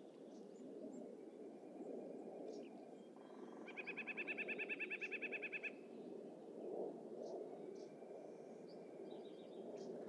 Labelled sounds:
White-breasted Nuthatch (Sitta carolinensis)